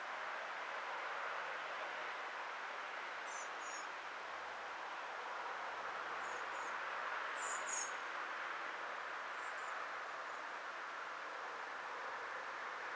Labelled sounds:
Common Blackbird (Turdus merula)
- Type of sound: flight call, nocturnal flight call
- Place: Wijk bij Duurstede, Utrecht, Netherlands
- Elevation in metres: 4
- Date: 2018-11-03 23:04